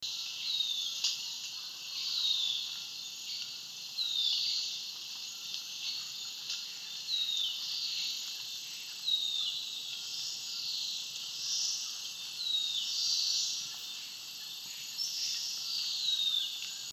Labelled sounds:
White-browed Hawk (Leucopternis kuhli)
- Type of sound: song
- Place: Paragominas, Paragominas, Pará, Brazil
- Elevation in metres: 80
- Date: 2019-01-22 06:00
- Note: FCF 2538